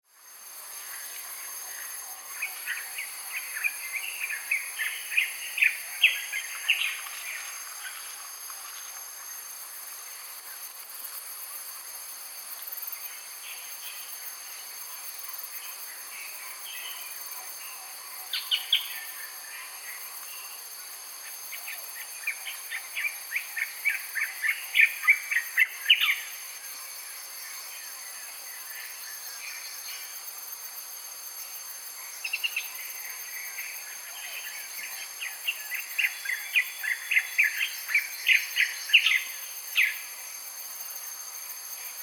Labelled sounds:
Yellow-whiskered Greenbul (Eurillas latirostris)
- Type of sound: call, song
- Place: Ruhija, Bwindi Impenetrable Forest, Kisoro, Western Region, Uganda
- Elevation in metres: 2400
- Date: 2015-02-26 14:30